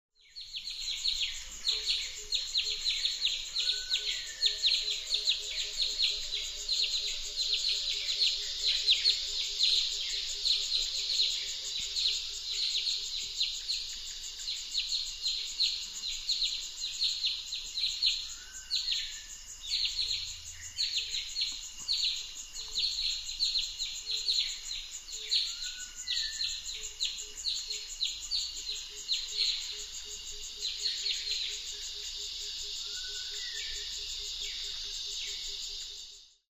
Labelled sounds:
Western Bearded Greenbul (Criniger barbatus)
- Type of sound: call
- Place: Abrafo Forest, Ghana
- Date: 2022-03-24 09:00